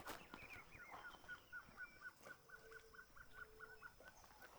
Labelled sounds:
Blue-crowned Trogon (Trogon curucui)
- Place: Hotel Pedra dos Ventos Resort, Quixadá, Ceará, Brazil
- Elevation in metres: 260
- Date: 2021-01-11 05:30